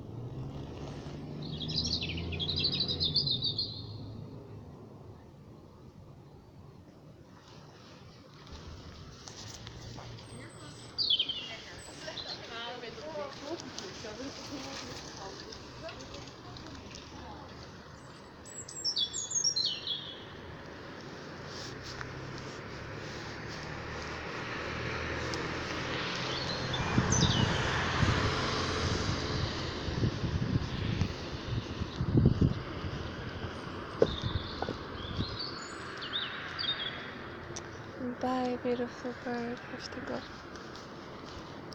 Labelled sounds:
European Robin (Erithacus rubecula)